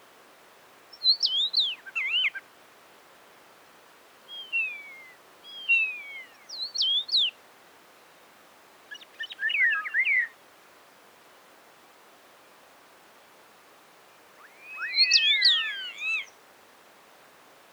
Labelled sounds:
Common Starling (Sturnus vulgaris)
- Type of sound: song